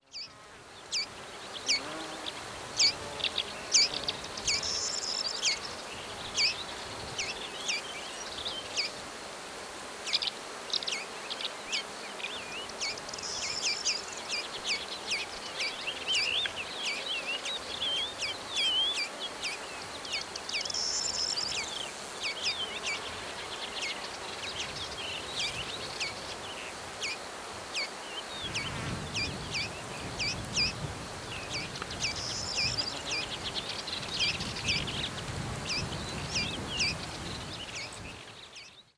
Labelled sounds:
Common Linnet (Linaria cannabina)
- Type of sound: begging call
- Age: juvenile
- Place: Hammam Bourguiba, Ain Draham, Jendouba, Tunisia
- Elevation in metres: 200
- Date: 2015-05-14 10:00
- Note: Youngs fed by an adult. High-pass filtered (5000Hz, 6dB)